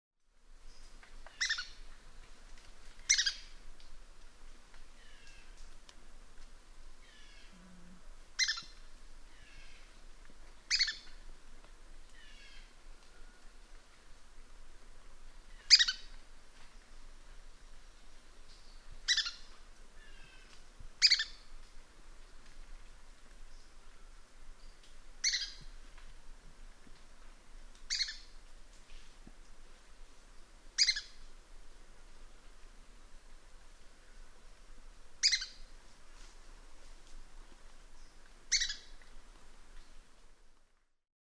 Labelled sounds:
Stub-tailed Spadebill (Platyrinchus cancrominus)
- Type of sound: call
- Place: PN Yaxhá, Petén, Guatemala
- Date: 2024-02-20 16:00